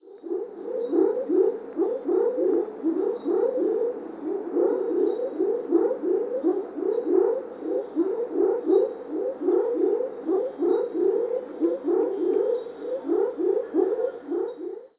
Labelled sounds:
Savage's Thin-toed frog (Leptodactylus savagei)
- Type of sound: advertisement call
- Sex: male
- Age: adult
- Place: Venecia (near Buenos Aires), San Carlos, Alajuela Province, Costa Rica
- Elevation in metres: 360
- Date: 2014-08-06 19:53
- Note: These Leptodactylus savagei were calling from a flooded creek bottom in an area between some houses at the edge of a small town